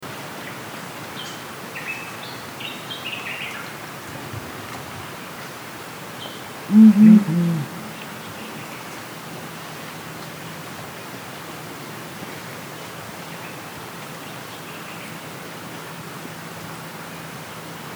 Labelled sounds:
Blakiston's Fish Owl (Bubo blakistoni)
- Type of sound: song
- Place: Nemuro, Hokkaido Prefecture, Japan
- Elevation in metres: 0
- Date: 2013-06-23 21:50
- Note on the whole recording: A pair of birds seen, one (or both?) calling sporadically. Same bird(s) as on XC155632, XC155633. I am unwilling to share the exact site given the danger of disturbance. It was within 15km of the location on the map. This is two cuts spliced together